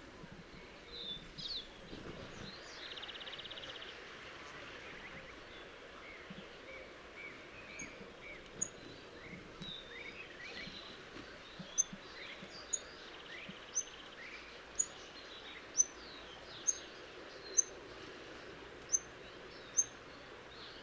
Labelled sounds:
Blue-throated Mountaingem (Lampornis clemenciae)